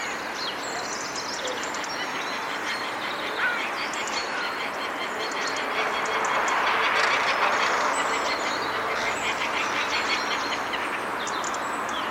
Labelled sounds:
Peregrine Falcon (Falco peregrinus)
- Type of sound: alarm call